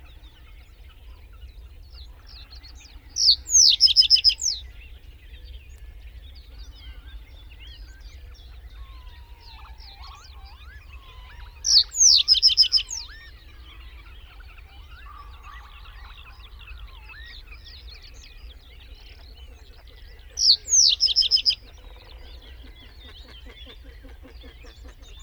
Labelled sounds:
Common Reed Bunting (Emberiza schoeniclus)
- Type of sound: song